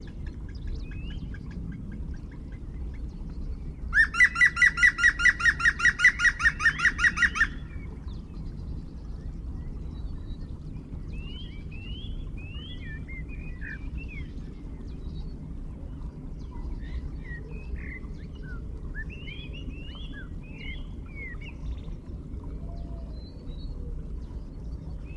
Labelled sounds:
European Green Woodpecker (Picus viridis)
- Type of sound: song
- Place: Zdelov, Rychnov nad Kněžnou District, Hradec Králové Region, Czech Republic
- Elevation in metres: 280
- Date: 2013-04-07 18:30